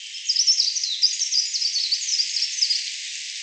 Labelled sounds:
Two-barred Warbler (Phylloscopus plumbeitarsus)
- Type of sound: song
- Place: Baikal Ringing Station, Tankhoy, Irkutsk, Russian Federation
- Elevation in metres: 440
- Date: 2018-06-08 12:36